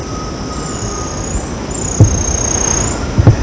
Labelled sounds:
Golden-crowned Spadebill (Platyrinchus coronatus)
- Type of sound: song
- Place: Cocha Cashu Biological Station, Manu National Park, Peru
- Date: 2001-08-24
- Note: two songs. Habitat: Evergreen lowland forest, Flood plain forest. Ref: CC4A210